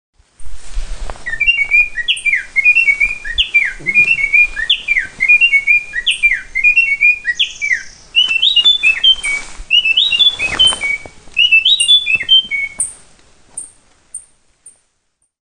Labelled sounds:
Munchique Wood Wren (Henicorhina negreti)
- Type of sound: song
- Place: PNN Tatamá - Cerro Montezuma, Colombia
- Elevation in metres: 1600
- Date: 2020-02-21 07:00